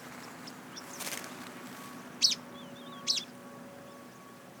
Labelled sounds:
Richard's Pipit (Anthus richardi)
- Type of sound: call
- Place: Amarapura, Mandalay, Myanmar
- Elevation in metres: 70
- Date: 2019-10-28 12:26